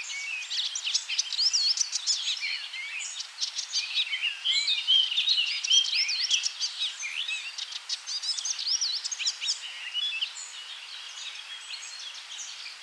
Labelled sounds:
Icterine Warbler (Hippolais icterina)